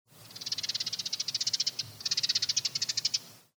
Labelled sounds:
Eurasian Tree Sparrow (Passer montanus)
- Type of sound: call
- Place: Faxan, Uppsala, Sweden
- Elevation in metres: 50
- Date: 2011-05-09 10:15